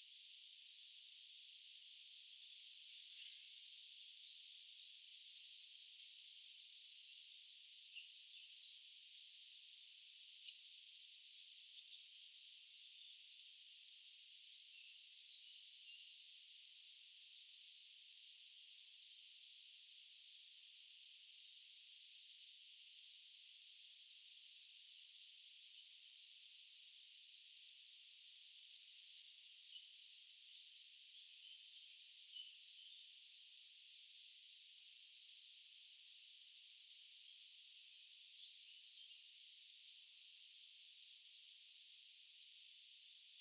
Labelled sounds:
European Robin (Erithacus rubecula)
- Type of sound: call